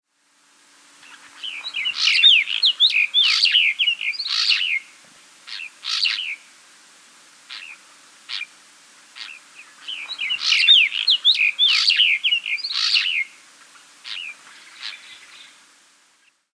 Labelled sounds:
Mountain Wheatear (Myrmecocichla monticola)
- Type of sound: call, song
- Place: Kagga Kamma PNR, Western Cape, South Africa
- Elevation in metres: 1100
- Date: 2017-09-26 08:00
- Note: Calls and song sequences from a pair responding to playback